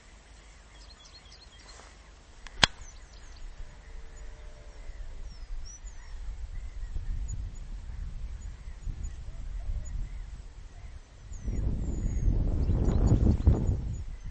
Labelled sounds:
Eurasian Penduline Tit (Remiz pendulinus)